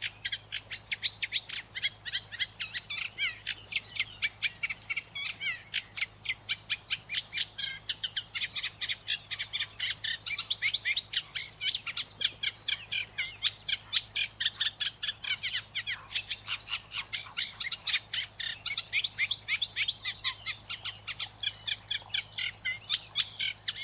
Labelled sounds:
Eurasian Reed Warbler (Acrocephalus scirpaceus)
- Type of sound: song